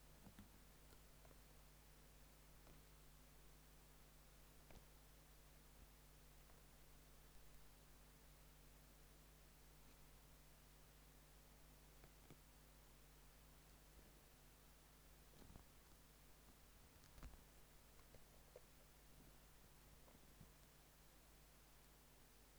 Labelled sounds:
Dancona's Marbled Bush-cricket (Eupholidoptera danconai)
- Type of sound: calling song